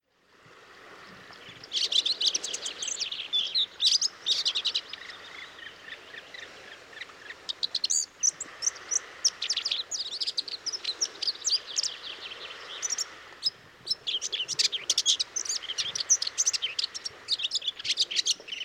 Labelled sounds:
Red-backed Shrike (Lanius collurio)
- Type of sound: imitation, song
- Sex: male
- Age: adult
- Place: Sundsvall, Västernorrlands län, Sweden
- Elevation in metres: 0
- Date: 2022-05-26 08:30
- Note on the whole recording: No editing. Very impressive mimicry of several species; i register; robin, black woodpecker, corn bunting, white wagtail, barn swallow, skylark, fieldfare, meadow pipit, starling, red crossbill and euarasian siskin - if you register any more species, please commment!